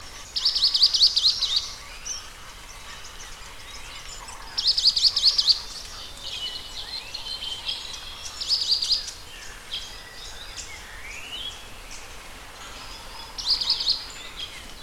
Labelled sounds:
Northern Tufted Flycatcher (Mitrephanes phaeocercus)
- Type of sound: song
- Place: El Jacal de San Antonio area, Colima, Mexico
- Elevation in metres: 1000
- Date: 2002-03-27 07:30
- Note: ID certainty 100%. (Archiv. tape 142 side B track 13 seq. A)